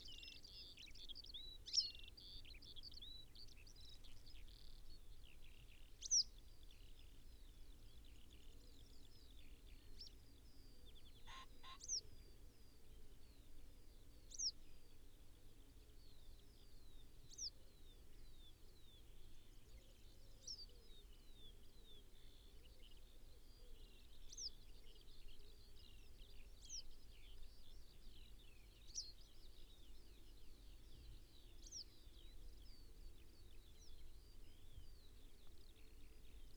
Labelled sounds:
Western Yellow Wagtail (Motacilla flava)